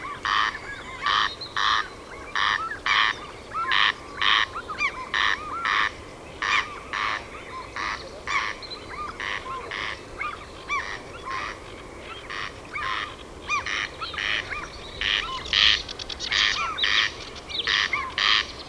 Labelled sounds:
Corn Crake (Crex crex)
- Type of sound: song
- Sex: male
- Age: adult
- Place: Hörningsholmsåkern (near Hörningsholm), Sundsvall, Västernorrlands län, Sweden
- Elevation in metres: 0
- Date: 2020-06-02 23:00